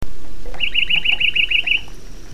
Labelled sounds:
Bar-winged Wren-Babbler (Spelaeornis troglodytoides)
- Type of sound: song
- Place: Mayodia Pass, Arunachal Pradesh, India
- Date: 2006-03-18